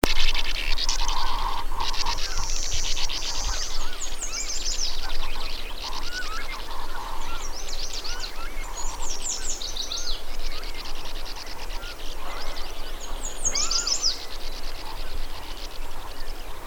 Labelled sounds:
Sand Martin (Riparia riparia)
- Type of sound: km south of Fishing Lake, SK flight call
- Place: Canada
- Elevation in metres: 3
- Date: 2013-06-07 10:53